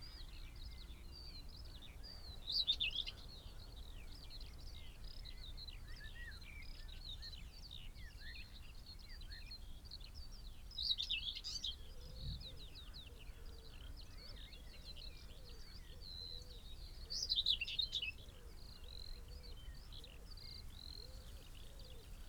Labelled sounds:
Common Whitethroat (Curruca communis)
- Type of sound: song